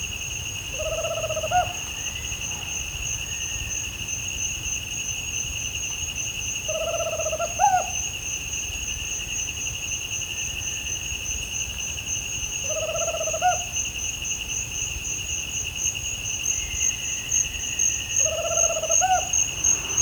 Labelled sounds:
Tropical Screech Owl (Megascops choliba)
- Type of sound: song
- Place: Mana Dulce, Cundinamarca, Colombia
- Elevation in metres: 380
- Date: 2020-05-19 18:30